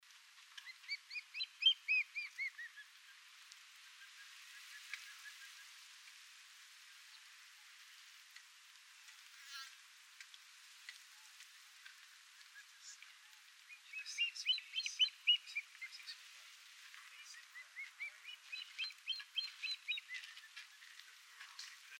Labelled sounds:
Common Black Hawk (Buteogallus anthracinus)
- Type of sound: call
- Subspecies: anthracinus
- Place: near Arriaga, Chiapas, Mexico
- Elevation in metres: 100
- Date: 2015-03-30 14:12